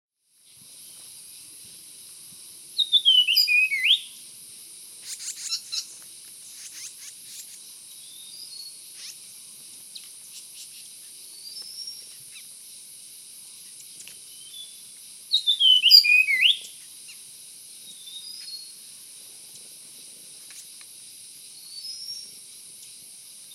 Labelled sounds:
Mountain Fulvetta (Alcippe peracensis)
- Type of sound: song
- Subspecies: peracensis
- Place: Fraser's Hill, Pahang, Malaysia
- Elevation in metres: 1200
- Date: 2019-09-15 09:30